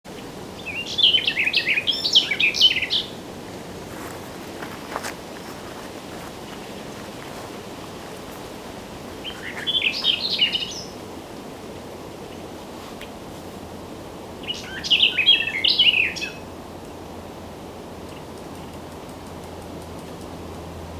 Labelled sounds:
Garden Warbler (Sylvia borin)
- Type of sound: song
- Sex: male
- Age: adult
- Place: Botanicheskiy sad (near Cheboksary), Gorod Cheboksary, Chuvashia, Russian Federation
- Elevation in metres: 160
- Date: 2023-07-02 11:00